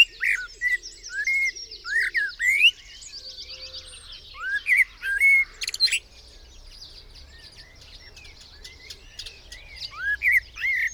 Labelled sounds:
Common Blackbird (Turdus merula)